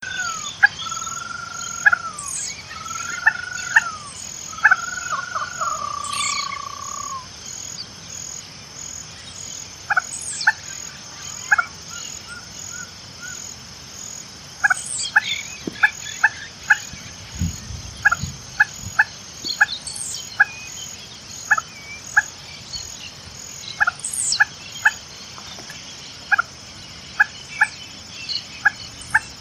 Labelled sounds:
Ash-throated Crake (Mustelirallus albicollis)
- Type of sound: song
- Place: Setor Samambaia, mata seca, perto da UFG-Agronomia, Goiânia-Goiás, Brazil
- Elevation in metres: 750
- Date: 2019-03-21 8:15